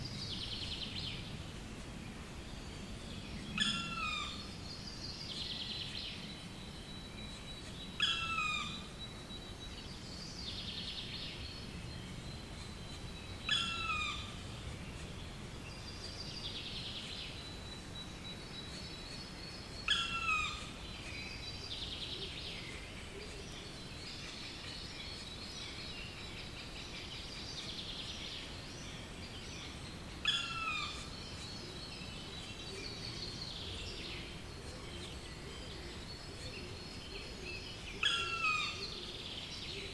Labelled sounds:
Black Woodpecker (Dryocopus martius)